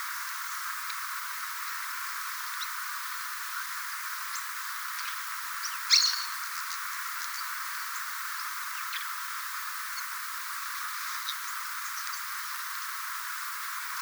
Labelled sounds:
Cliff Parakeet (Myiopsitta luchsi)
- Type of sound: call